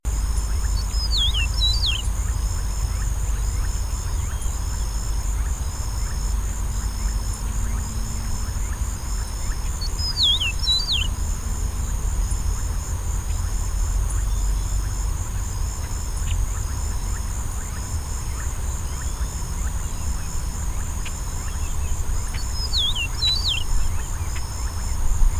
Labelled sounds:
Eastern Meadowlark (Sturnella magna)
- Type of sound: song
- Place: Finca Bayano (La Jagua Marsh), Panama
- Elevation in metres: 0
- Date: 2017-10-31 06:37